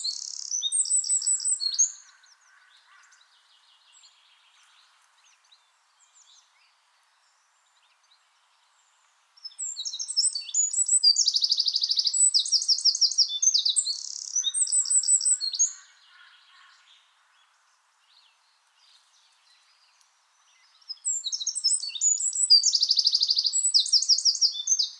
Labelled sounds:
Eurasian Wren (Troglodytes troglodytes)
- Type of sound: song